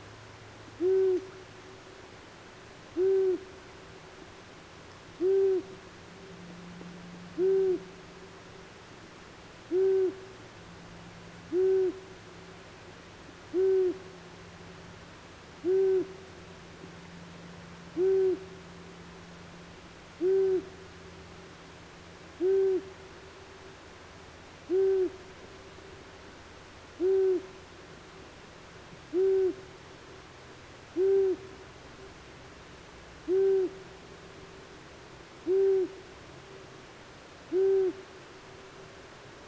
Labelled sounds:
Long-eared Owl (Asio otus)
- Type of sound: song